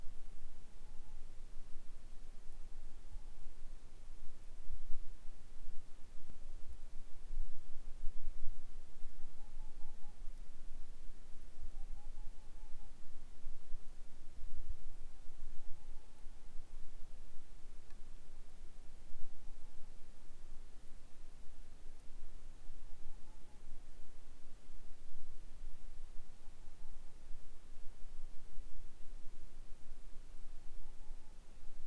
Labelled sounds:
Boreal Owl (Aegolius funereus)
- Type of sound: song
- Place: Varesmetsa, Alutaguse Rural Municipality, Ida-Viru maakond, Estonia
- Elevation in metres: 60
- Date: 2020-03-02 20:00